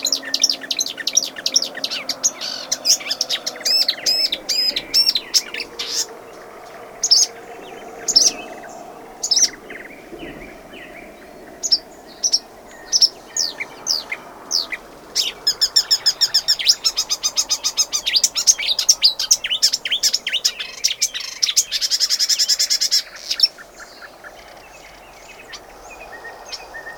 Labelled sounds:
Marsh Warbler (Acrocephalus palustris)
- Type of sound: song